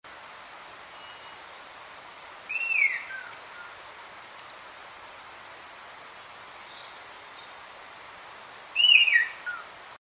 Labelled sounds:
Long-tailed Manakin (Chiroxiphia linearis)
- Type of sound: call
- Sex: male
- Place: Children's Eternal Rain Forest Bajo del Tigre, Costa Rica
- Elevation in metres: 1400
- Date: 2016-07-31 12:00
- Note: One of the birds from XC332571, calls isolated from a longer recording. Amplified and high pass filter with Audacity